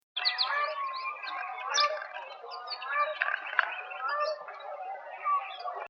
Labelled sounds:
Grey Crowned Crane (Balearica regulorum)
- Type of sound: call
- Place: Gisenyi, Rwanda
- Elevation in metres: 1468
- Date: 2010-11-09 07:35